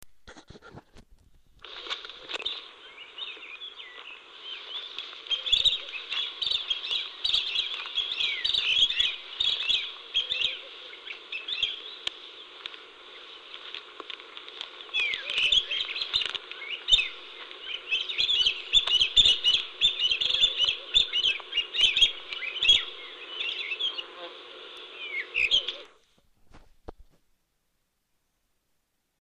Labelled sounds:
Grey-winged Francolin (Scleroptila afra)
- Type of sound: call
- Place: Cradock district, Eastern Cape, South Africa